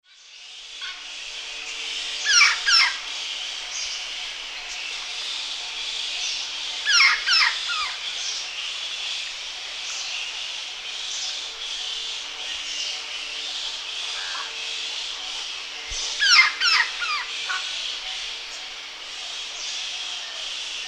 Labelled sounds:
Stork-billed Kingfisher (Pelargopsis capensis)
- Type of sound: song
- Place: Ranganathittu Bird Sanctuary, Cauvery River, Karnataka, India
- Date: 2008-12-09